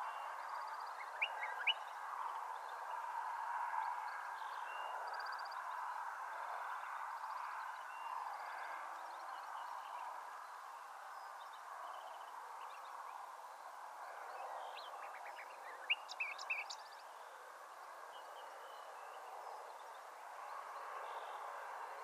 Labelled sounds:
Curve-billed Thrasher (Toxostoma curvirostre)